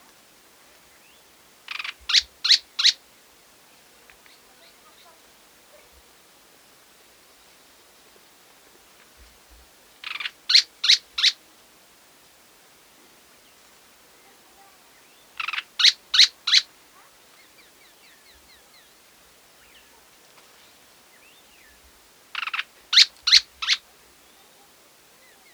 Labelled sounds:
Russet-bellied Spinetail (Synallaxis zimmeri)
- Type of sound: song